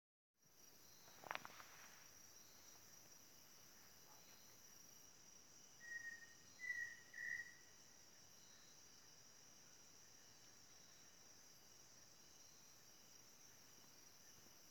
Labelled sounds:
Pheasant Cuckoo (Dromococcyx phasianellus)
- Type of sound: song
- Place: El Triunfo, Pastaza, Pastaza, Ecuador
- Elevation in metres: 850
- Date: 2019-02-27 08:00